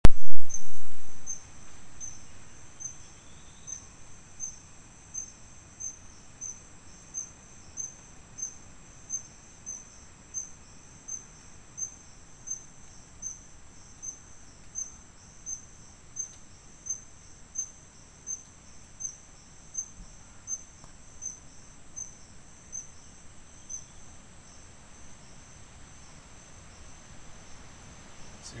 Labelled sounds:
Needle-billed Hermit (Phaethornis philippii)
- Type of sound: song
- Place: Peru
- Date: 2007-11-10
- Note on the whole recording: track T1533